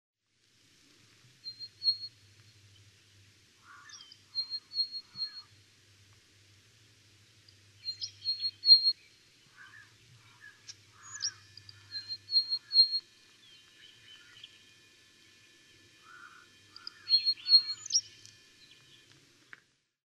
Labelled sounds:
Wing-snapping Cisticola (Cisticola ayresii)